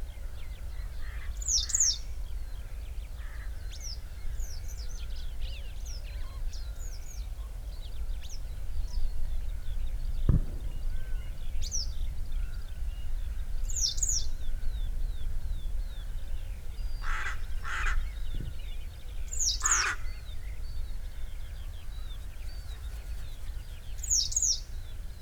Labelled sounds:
Western Yellow Wagtail (Motacilla flava)